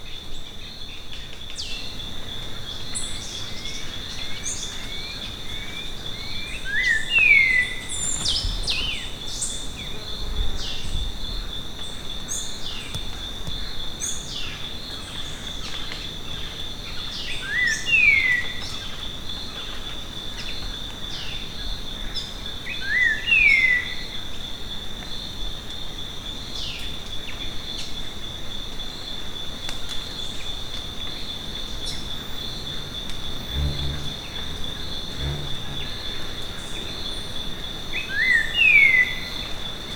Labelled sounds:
Slate-colored Grosbeak (Saltator grossus)
- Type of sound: song